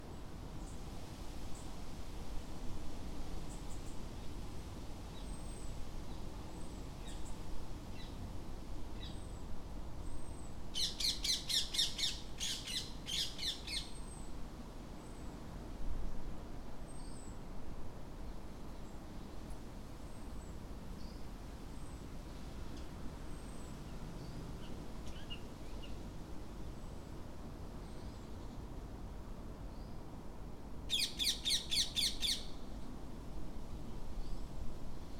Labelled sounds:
Rose-ringed Parakeet (Psittacula krameri)
- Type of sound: call
- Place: Great Britain (near London), Greater London, England, United Kingdom
- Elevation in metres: 70
- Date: 2020-07-25 06:00